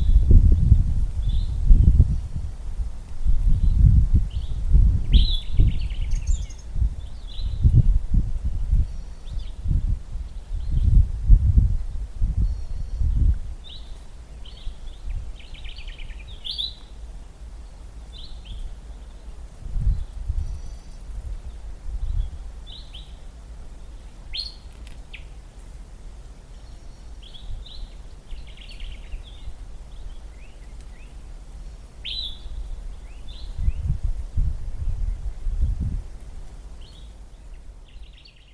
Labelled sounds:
Sombre Greenbul (Andropadus importunus)
- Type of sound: song